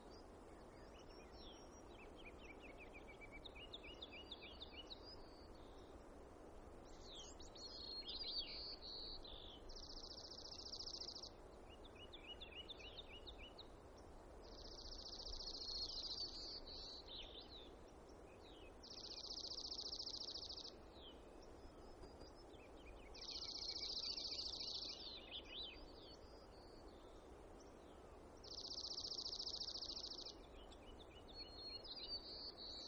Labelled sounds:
Dark-eyed Junco (Junco hyemalis)
- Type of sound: song
- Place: Walker Lake Swan Island, Alaska, United States
- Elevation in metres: 218
- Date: 2014-06-16